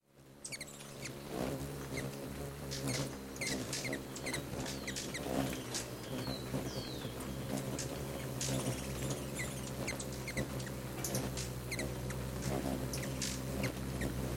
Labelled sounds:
White-booted Racket-tail (Ocreatus underwoodii)
- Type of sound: call
- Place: Paz de las Aves, Pichincha, Ecuador
- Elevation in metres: 1800
- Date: 2016-07-20 18:00
- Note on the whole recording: 3 or 4 birds at same feeder, feeding frantically at dusk. All males